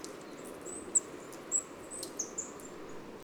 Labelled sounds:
European Crested Tit (Lophophanes cristatus)
- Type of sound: flight call
- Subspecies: mitratus
- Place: Prerow, Mecklenburg-Vorpommern, Germany
- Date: 2017-12-26